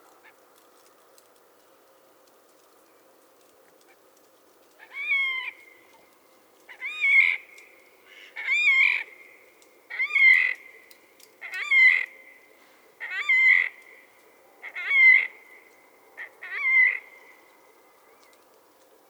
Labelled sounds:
Horned Grebe (Podiceps auritus)